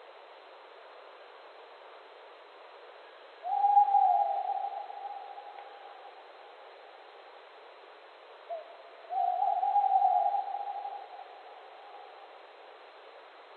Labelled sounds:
Tawny Owl (Strix aluco)
- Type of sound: song